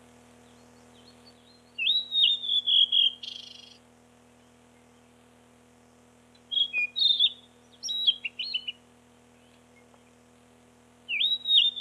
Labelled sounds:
Blue-and-white Flycatcher (Cyanoptila cyanomelana)
- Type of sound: song